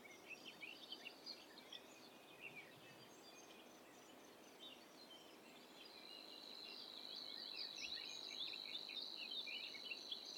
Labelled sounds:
Common Reed Bunting (Emberiza schoeniclus)
- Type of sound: begging call